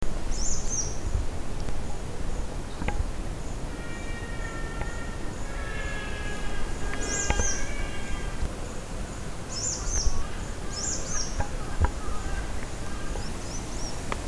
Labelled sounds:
Amani Sunbird (Hedydipna pallidigaster)
- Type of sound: call
- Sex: female, male
- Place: Malindi, Kilifi, Kenya
- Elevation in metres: 20
- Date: 2013-08-29 09:30
- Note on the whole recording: in the beginning you only could hear a single bird - second half is a pair - always on tree-top